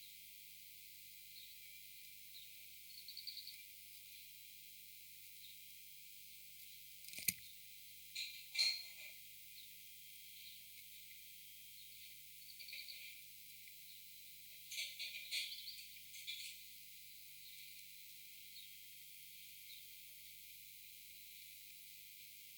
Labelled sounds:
Cyprian Plump Bush-cricket (Isophya mavromoustakisi)
- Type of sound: calling song